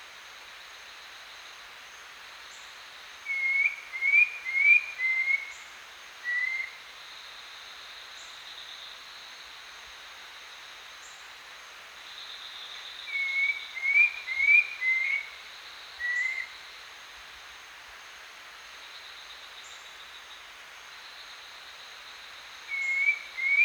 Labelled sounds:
Flutist Wren (Microcerculus ustulatus)
- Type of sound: song